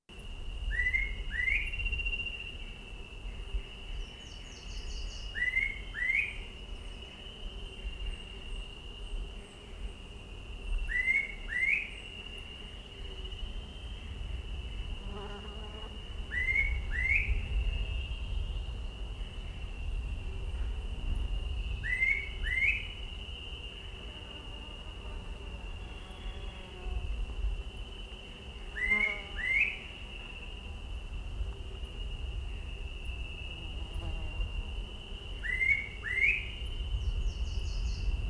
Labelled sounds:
Santa Marta Antpitta (Grallaria bangsi)
- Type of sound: song
- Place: PNN Sierra Nevada de Santa Marta, Santa Marta, Magdalena, Colombia
- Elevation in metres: 2600
- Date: 2003-05-18